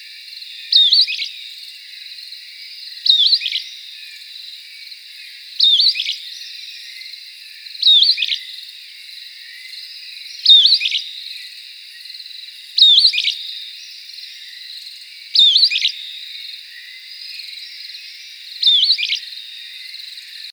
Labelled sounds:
Sulphur-bellied Flycatcher (Myiodynastes luteiventris)
- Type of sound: dawn song